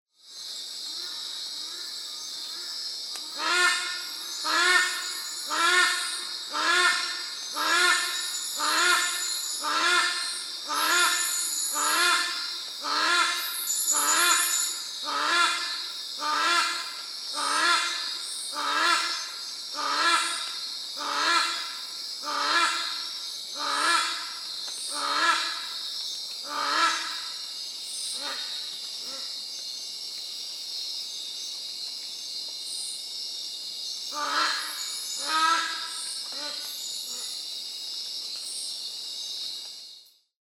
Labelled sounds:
Collared Brushturkey (Talegalla jobiensis)
- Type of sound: call
- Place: Right May (Abei) River, East Sepik Province, Papua New Guinea
- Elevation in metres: 160
- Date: 2017-12-03 04:05